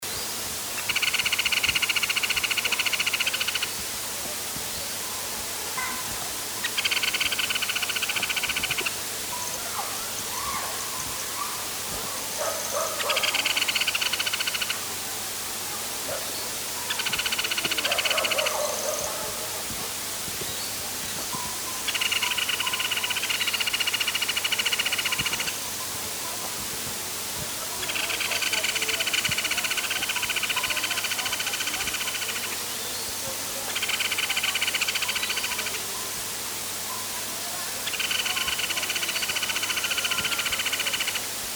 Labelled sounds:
Darjeeling Woodpecker (Dendrocopos darjellensis)
- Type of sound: call
- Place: Ghorepani, western region, Nepal
- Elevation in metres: 2900
- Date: 1987-01-06 07:30